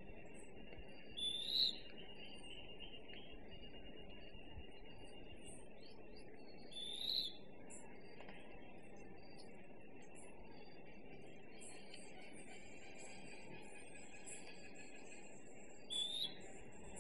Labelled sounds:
Western Wood Pewee (Contopus sordidulus)
- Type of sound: call